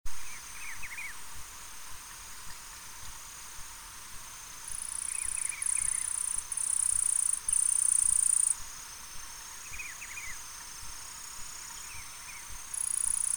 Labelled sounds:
Gilded Sapphire (Hylocharis chrysura)
- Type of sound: song
- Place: Establecimiento Los Picazos, Tres Marias, Formosa, Argentina
- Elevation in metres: 60
- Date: 2013-10-05 11:00